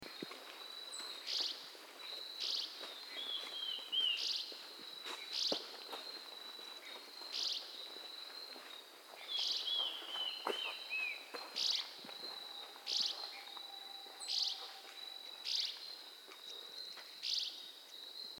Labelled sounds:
Southern Rough-winged Swallow (Stelgidopteryx ruficollis)
- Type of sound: call
- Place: Ridge about 40-50km from Atalaya by road., Peru
- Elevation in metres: 1100
- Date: 2013-09-25 17:36
- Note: Bird perched in top of tree. High-pass filtered 300Hz, volume up, intervals shortened, coordinates exact